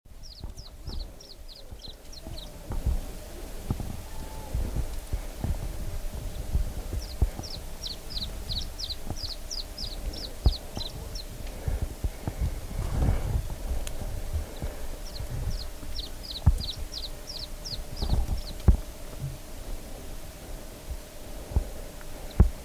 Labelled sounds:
Glossy Flowerpiercer (Diglossa lafresnayii)
- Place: La Cristalina, Colombia
- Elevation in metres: 3300
- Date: 2002-02-18